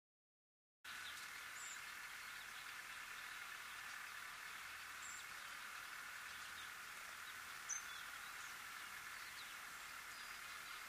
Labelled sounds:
Short-toed Treecreeper (Certhia brachydactyla)
- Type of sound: call